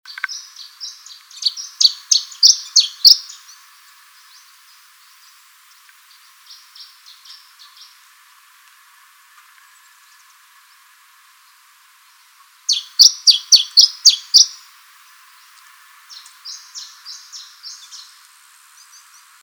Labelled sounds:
Canary Islands Chiffchaff (Phylloscopus canariensis)
- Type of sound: song
- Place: Comarca Centro (near Tejeda), Las Palmas, Canarias, Spain
- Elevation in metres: 1000
- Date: 2015-11-06 13:00